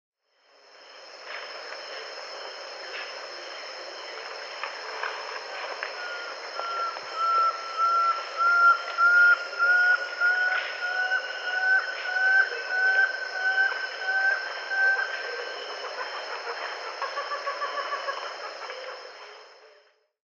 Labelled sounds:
Slaty-backed Forest Falcon (Micrastur mirandollei)
- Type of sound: song
- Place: Pipeline road, Panama
- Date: 2015-02-25 5:00